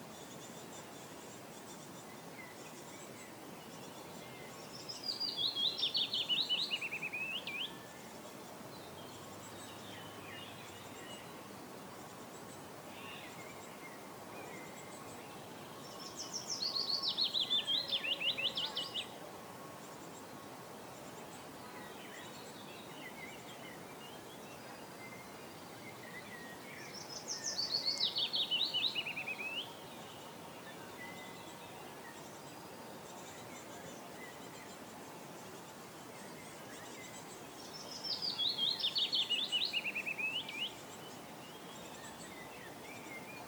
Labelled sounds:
Willow Warbler (Phylloscopus trochilus)
- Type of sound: song